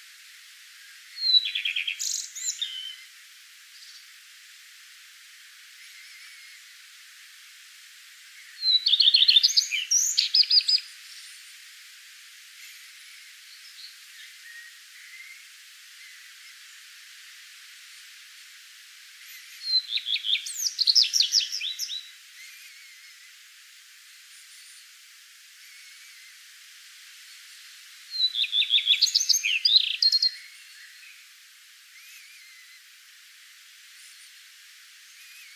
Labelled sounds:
Common Redstart (Phoenicurus phoenicurus)
- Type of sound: song